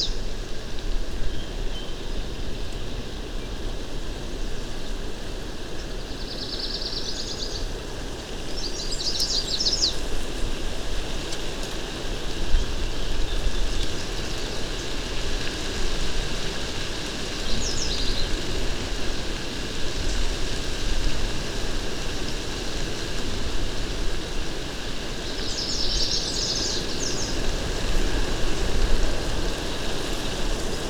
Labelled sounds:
Lucy's Warbler (Leiothlypis luciae)